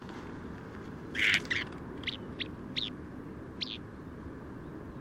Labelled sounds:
Oriental Skylark (Alauda gulgula)
- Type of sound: call
- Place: Sohar Sun Farm, Oman
- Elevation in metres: 20
- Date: 2010-01-04 12:40
- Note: Calls of a single bird when flushed